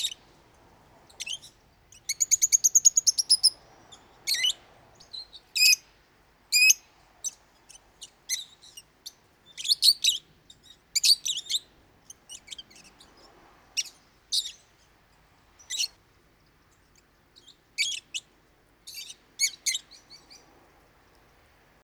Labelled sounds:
Rosy-faced Lovebird (Agapornis roseicollis)
- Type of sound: call